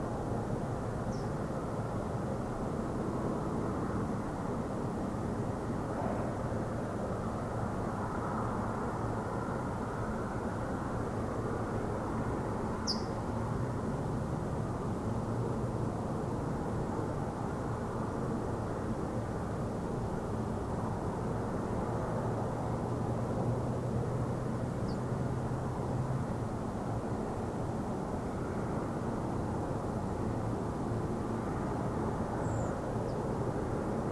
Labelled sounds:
Yellowhammer (Emberiza citrinella)
- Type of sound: nocturnal flight call
- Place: Mouroux, Seine-et-Marne, Île-de-France, France
- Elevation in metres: 140
- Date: 2021-10-12 07:00